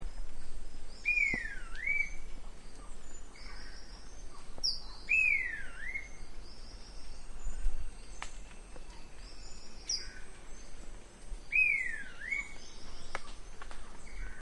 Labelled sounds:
Dusky-tailed Flatbill (Ramphotrigon fuscicauda)
- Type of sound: call
- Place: Cristalino Jungle Lodge, MT, Brazil
- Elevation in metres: 260
- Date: 2011-10-16 08:26
- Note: Along the Haffer trail. Habitat is primary terra firme forest